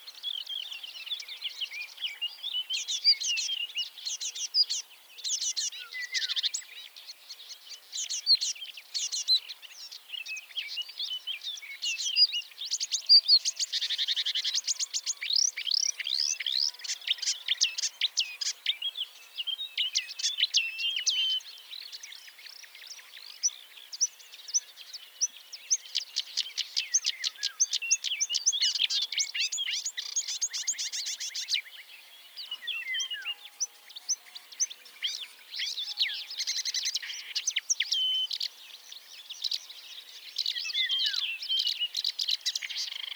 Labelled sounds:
Marsh Warbler (Acrocephalus palustris)